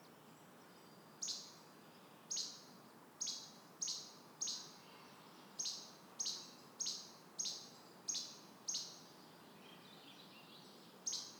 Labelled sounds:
Least Flycatcher (Empidonax minimus)
- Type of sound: song